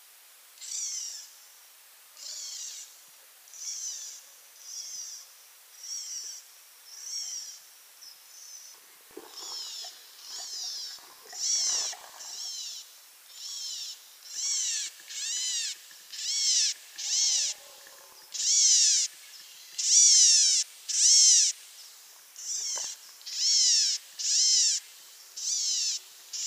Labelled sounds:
California Gnatcatcher (Polioptila californica)
- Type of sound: call